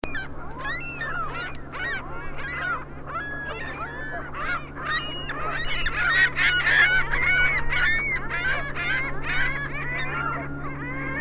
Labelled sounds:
Ring-billed Gull (Larus delawarensis)
- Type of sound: call
- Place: North Saskatchewan River east bank, Saskatoon, SK, Canada
- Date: 2013-05-08 10:41
- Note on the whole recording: groups of 4 adult RBGU perched on sandbar, head bobbing in display. A few FRGU calls from birds flying by. Recorded on a Marantz PMD661 recorder using a Sennheiser ME66 microphone